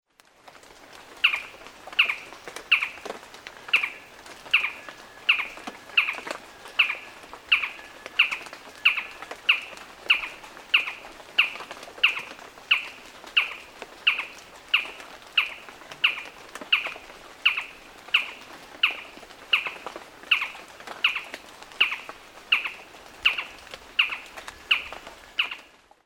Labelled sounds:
Long-tailed Tapaculo (Scytalopus micropterus)
- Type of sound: song
- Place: Napo: 'Cabañas San Isidro', 1-2 km SW Cosanga, Ecuador
- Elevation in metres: 2050